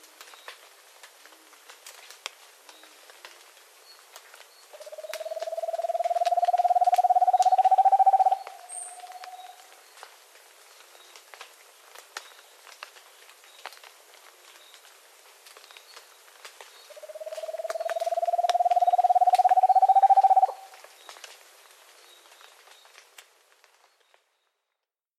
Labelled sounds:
Undulated Antpitta (Grallaria squamigera)
- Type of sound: song